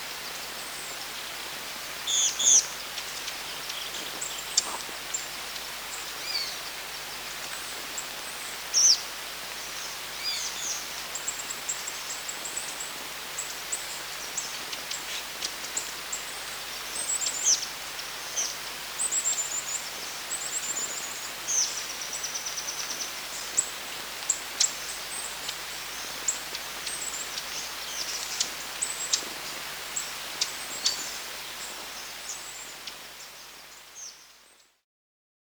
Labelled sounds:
Sulphur-billed Nuthatch (Sitta oenochlamys)
- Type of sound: song